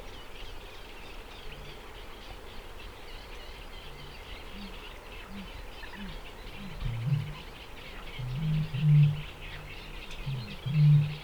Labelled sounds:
Eurasian Bittern (Botaurus stellaris)
- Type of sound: song